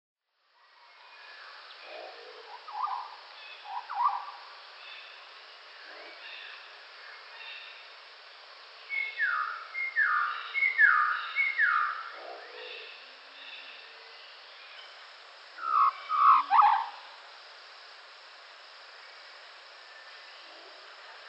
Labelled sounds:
Andaman Shama (Copsychus albiventris)